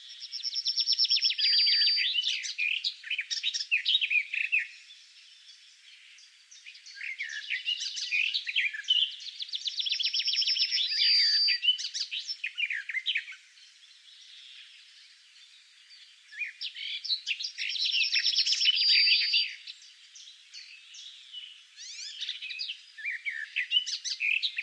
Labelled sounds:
Garden Warbler (Sylvia borin)
- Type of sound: song